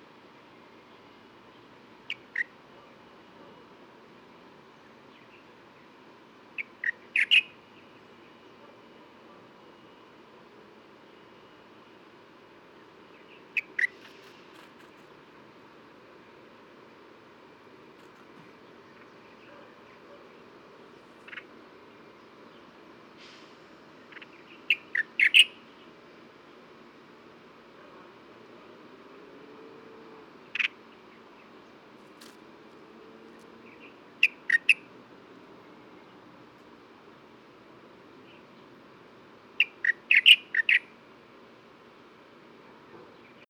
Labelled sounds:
Light-vented Bulbul (Pycnonotus sinensis)
- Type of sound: song